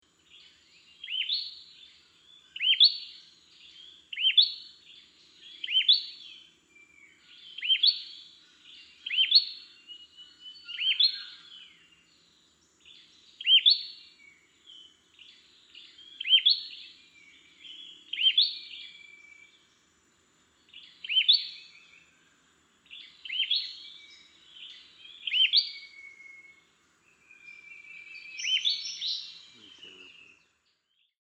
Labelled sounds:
Ashy Tailorbird (Orthotomus ruficeps)